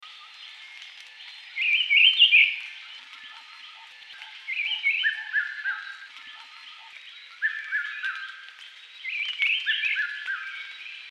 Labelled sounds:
Olive Thrush (Turdus olivaceus)
- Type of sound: song
- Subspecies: transvaalensis
- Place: Dlinza Forest, Eshowe, South Africa
- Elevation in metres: 500
- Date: 2019-11-10 06:16